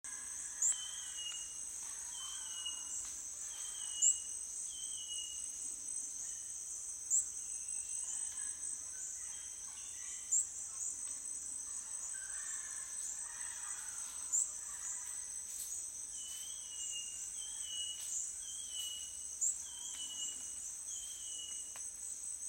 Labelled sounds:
Speckled Mourner (Laniocera rufescens)
- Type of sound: song
- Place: Limbo Plot, Pipeline Road, Panama
- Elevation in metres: 160
- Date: 2021-04-16 08:30
- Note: Heard the previous day, but failed to record it. Distant, maybe 40-60 m away